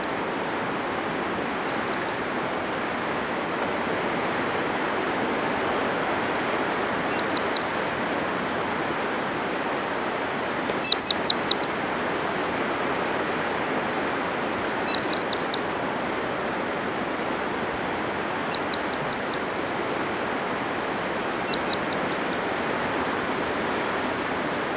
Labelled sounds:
Common Sandpiper (Actitis hypoleucos)